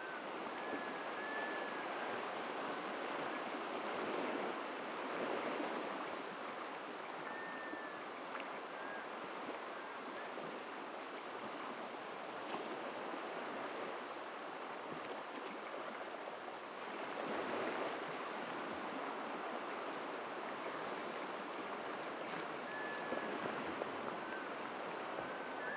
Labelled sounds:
Black Scoter (Melanitta americana)
- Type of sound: song